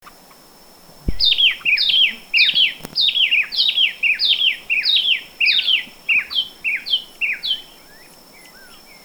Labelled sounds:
Long-billed Wren (Cantorchilus longirostris)
- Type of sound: song
- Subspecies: bahiae
- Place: Inhambupe, Inhambupe, Bahia, Brazil
- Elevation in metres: 180
- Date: 2014-03-22 06:00
- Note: FCF0772 - Fonoteca Casa da Floresta